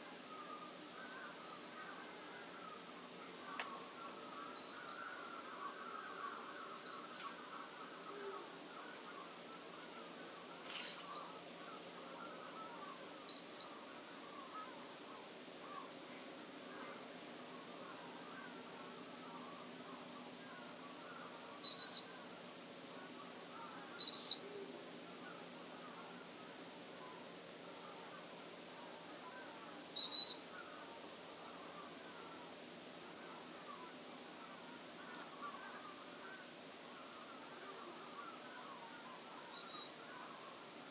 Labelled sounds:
Common Sandpiper (Actitis hypoleucos)